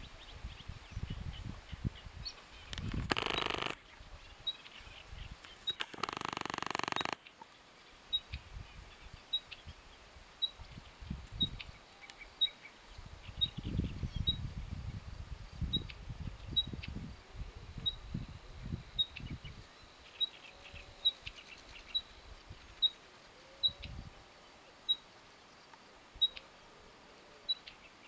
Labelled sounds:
Bluethroat (Luscinia svecica)